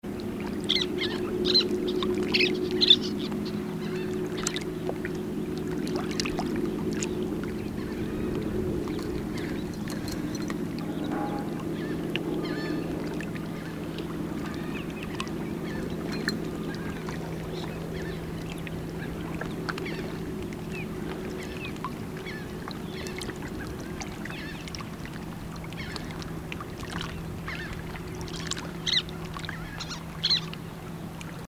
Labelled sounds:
Least Tern (Sternula antillarum)
- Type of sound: song
- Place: Anclote Gulf Park, Holiday, Pasco, Florida, United States
- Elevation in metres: 0
- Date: 2013-04-02 07:30
- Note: One bird on a water marker with another coming down to it and circling